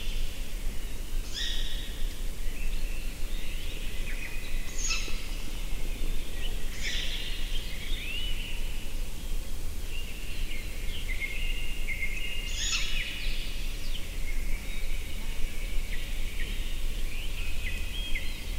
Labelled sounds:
Ural Owl (Strix uralensis)
- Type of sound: begging call